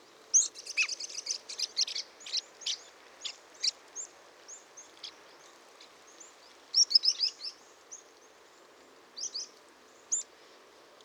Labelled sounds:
European Rock Pipit (Anthus petrosus)
- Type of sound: call, flight call, social calls
- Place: Île-de-Sein, Finistère, Bretagne, France
- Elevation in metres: 0
- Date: 2020-08-31 07:00